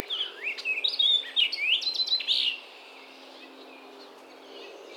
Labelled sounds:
Orchard Oriole (Icterus spurius)
- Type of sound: song
- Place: Bartlett Pond, Manomet, Plymouth County, Massachusetts, United States
- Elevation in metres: 5
- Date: 2010-05-08